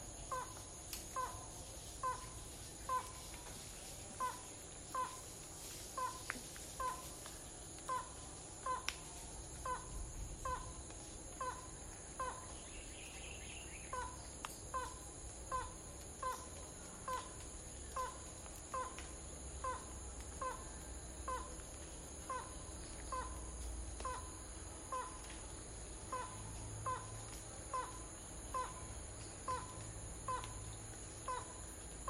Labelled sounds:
Slaty-legged Crake (Rallina eurizonoides)
- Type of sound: call